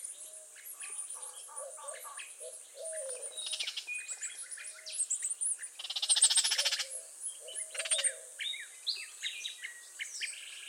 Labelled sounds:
Streak-backed Oriole (Icterus pustulatus)